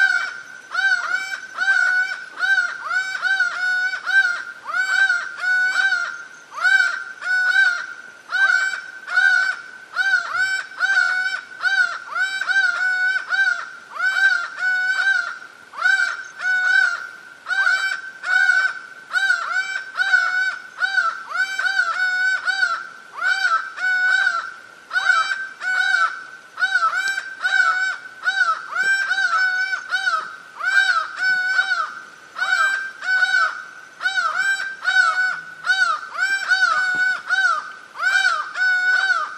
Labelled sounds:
Laughing Falcon (Herpetotheres cachinnans)